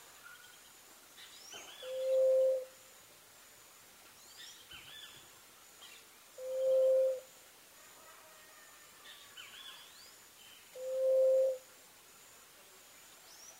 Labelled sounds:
Grey-fronted Dove (Leptotila rufaxilla)
- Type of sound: song